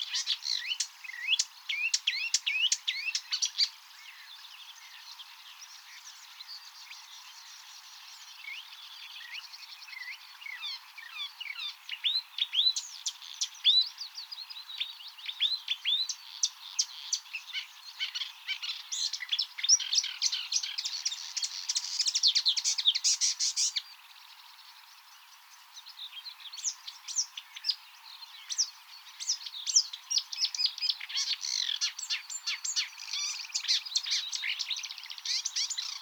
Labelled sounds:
Marsh Warbler (Acrocephalus palustris)
- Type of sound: song